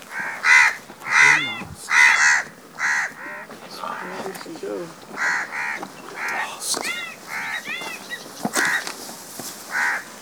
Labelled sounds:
House Crow (Corvus splendens)
- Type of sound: call
- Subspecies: zugmayeri
- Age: adult
- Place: Chhari Lake north shore, Kutch, GujaratKutch, Gujarat, India
- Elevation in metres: 0
- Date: 2023-01-25 10:30